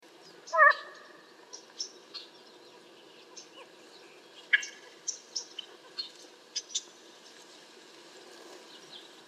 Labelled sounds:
Pied-billed Grebe (Podilymbus podiceps)
- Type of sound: alarm call
- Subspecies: podiceps
- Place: San Bernardino National Wildlife Refuge, Cochise County, Arizona, United States
- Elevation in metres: 1100
- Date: 2020-03-15 12:34